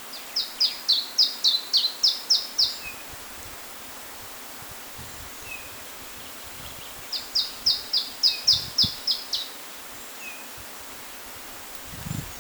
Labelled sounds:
Iberian Chiffchaff (Phylloscopus ibericus)
- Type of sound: song